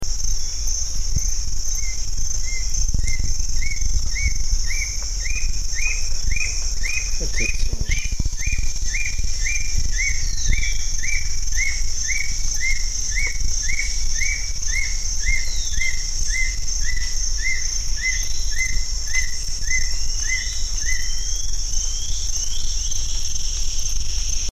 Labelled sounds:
Brown Nunlet (Nonnula brunnea)
- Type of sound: song
- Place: Tahuayo Lodge, Loreto, Peru
- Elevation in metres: 200
- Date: 2005-07-17 8:40